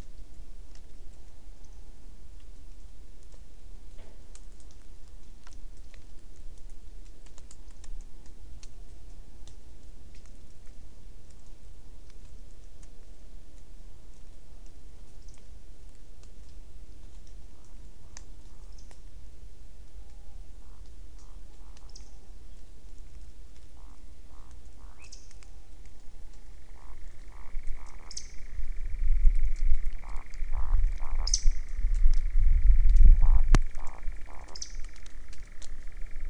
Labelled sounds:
Eurasian Woodcock (Scolopax rusticola)
- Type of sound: flight call